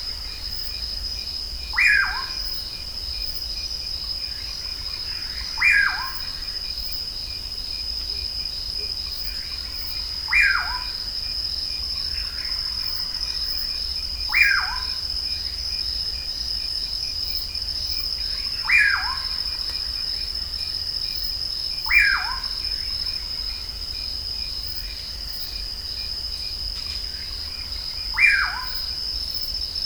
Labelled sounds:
Pauraque (Nyctidromus albicollis)
- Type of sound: song